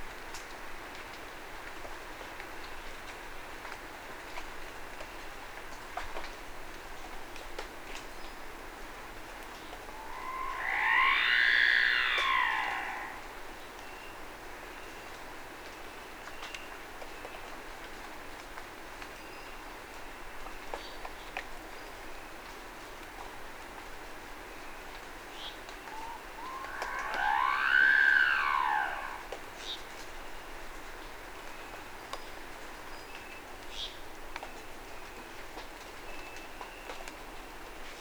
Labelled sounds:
Wattled Guan (Aburria aburri)
- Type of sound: song